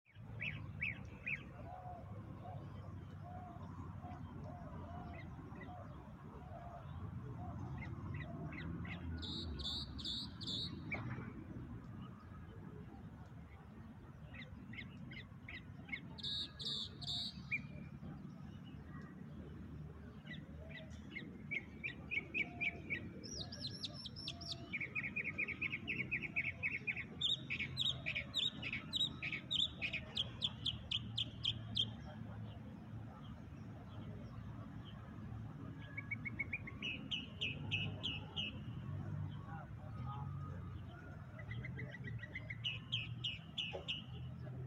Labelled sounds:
White-banded Mockingbird (Mimus triurus)
- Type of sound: song
- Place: Colón, Colón, Entre Ríos, Argentina
- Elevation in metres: 20
- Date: 2023-07-30 17:00